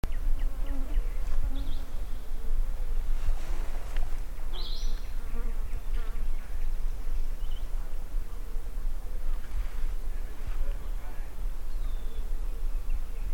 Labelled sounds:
Andean Tinamou (Nothoprocta pentlandii)
- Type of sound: song?
- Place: Quebrada Negrahuasi, Zona Reservada Laquipampa, Ferrenafe, Lambayeque, Peru
- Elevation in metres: 590
- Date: 2006-02-13 12:18
- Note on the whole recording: apparently only heard at start of rainy season at this location, which coincided with this visit